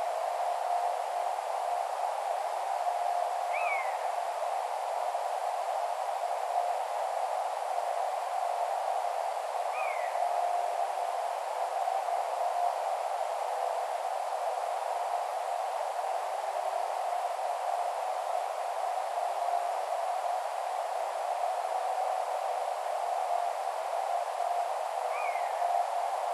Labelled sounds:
Common Buzzard (Buteo buteo)